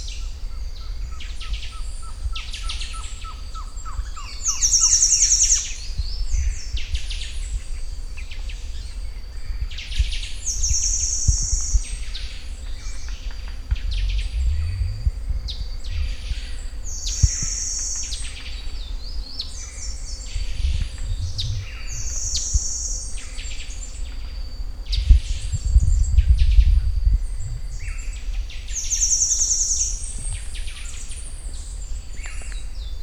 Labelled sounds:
Temminck's Seedeater (Sporophila falcirostris)
- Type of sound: song